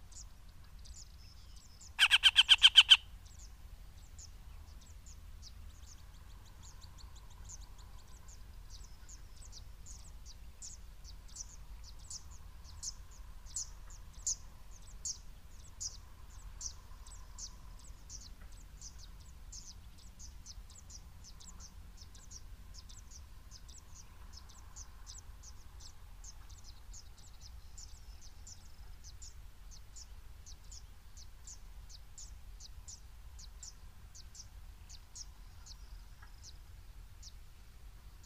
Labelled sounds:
Montagu's Harrier (Circus pygargus)
- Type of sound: alarm call